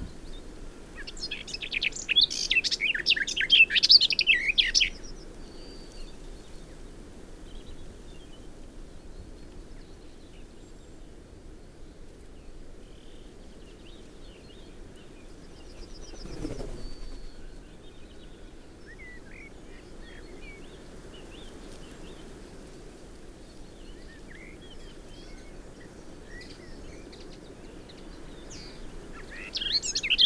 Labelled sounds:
Garden Warbler (Sylvia borin)
- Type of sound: song